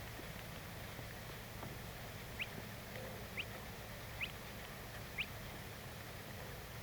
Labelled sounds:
Spotted Crake (Porzana porzana)
- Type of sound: nocturnal flight call
- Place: Marki, powiat wołomiński, mazowieckie, Poland
- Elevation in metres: 80
- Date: 2021-07-04 22:30